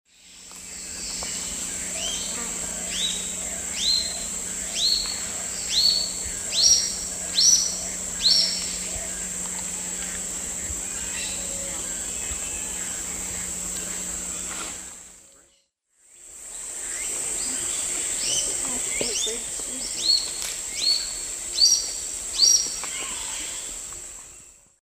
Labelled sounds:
Orange-eyed Flatbill (Tolmomyias traylori)
- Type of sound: song
- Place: Loreto: between Iquitos and mouth of Río Napo, Peru
- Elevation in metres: 100